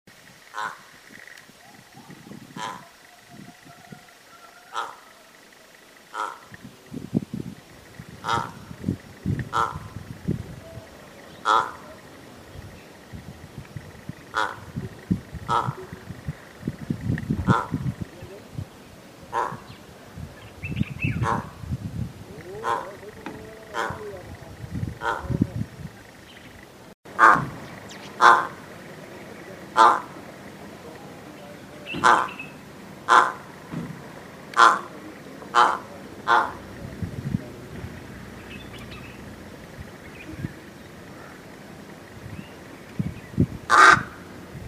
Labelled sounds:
Pied Crow (Corvus albus)
- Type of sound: call
- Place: Okaukuejo Rest Camp, Etosha National Park, Namibia
- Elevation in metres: 1100
- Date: 2016-06-22 16:00